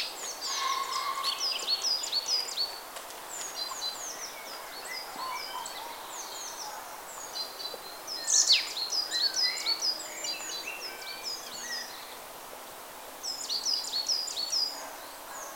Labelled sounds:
Marsh Tit (Poecile palustris)
- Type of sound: call